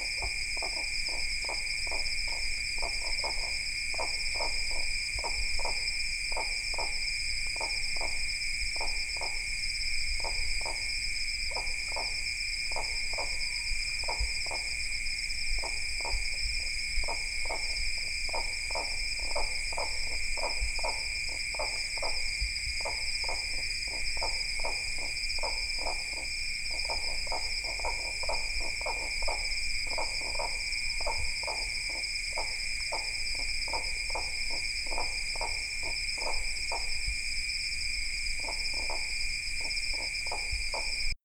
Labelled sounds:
Rote Boobook (Ninox rotiensis)
- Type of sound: song